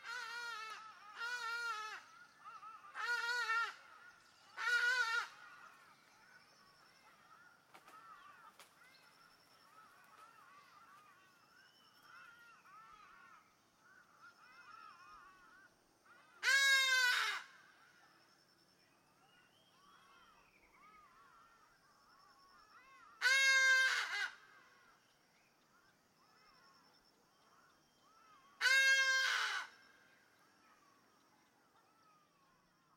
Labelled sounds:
Hadada Ibis (Bostrychia hagedash)
- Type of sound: call